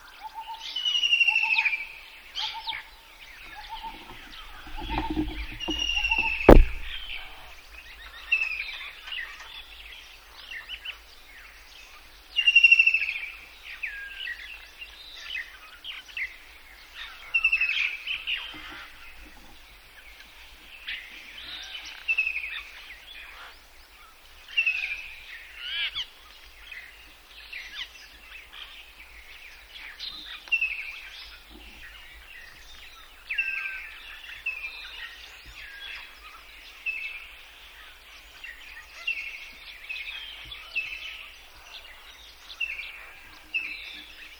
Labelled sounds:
White-throated Kingfisher (Halcyon smyrnensis)
- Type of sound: call
- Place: Corbett NP, Uttaranchal, India
- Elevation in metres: 600